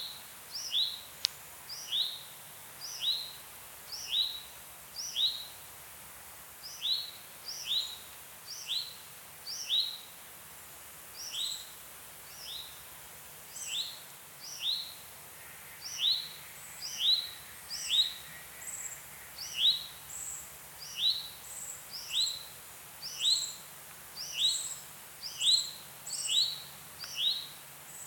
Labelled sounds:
Hutton's Vireo (Vireo huttoni)
- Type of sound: song